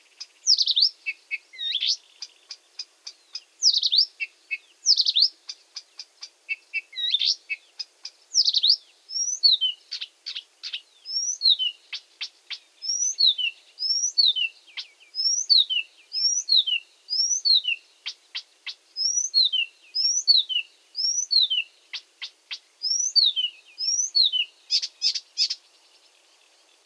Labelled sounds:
Blyth's Reed Warbler (Acrocephalus dumetorum)
- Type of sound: song